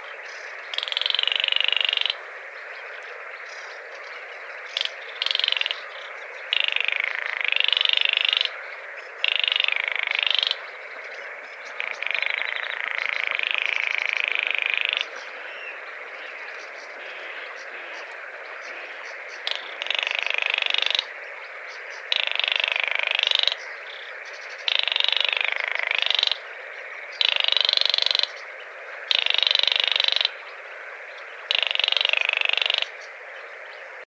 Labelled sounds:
Baillon's Crake (Zapornia pusilla)
- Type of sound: song